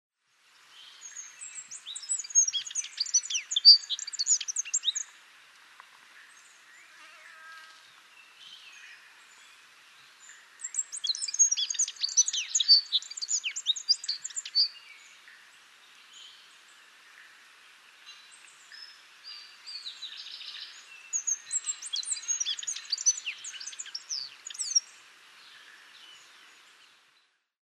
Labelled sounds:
Forest Canary (Crithagra scotops)